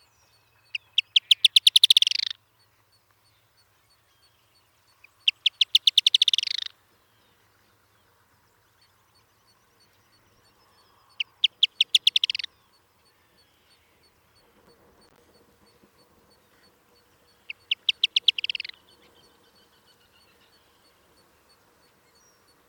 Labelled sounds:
Firewood-gatherer (Anumbius annumbi)
- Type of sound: song